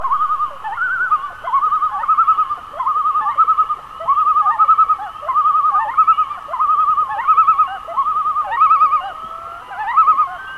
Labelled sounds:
Common Loon (Gavia immer)
- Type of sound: call
- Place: West Mount Vernon, Kennebec County, Maine, United States
- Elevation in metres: 110
- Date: 2015-05-07 21:31
- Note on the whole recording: Calls and yodels by multiple common loons on Echo Lake. Some of the background birds may have been on Taylor Pond to the north. Spring peepers (frogs) are also audible. Equipment: Olympus LS-10 and a Sennheiser MKE-400 microphone. Modifications to the file: cropped